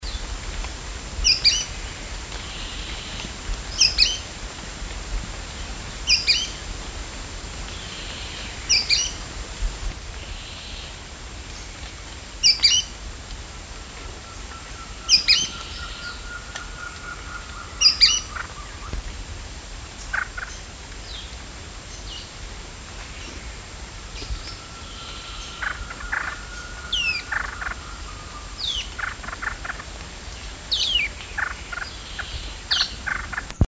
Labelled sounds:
Sooty-fronted Spinetail (Synallaxis frontalis)
- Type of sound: call, song
- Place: Lençois, Bahia. Road to Remanso, Brazil
- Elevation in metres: 480
- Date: 1997-07-19 07:35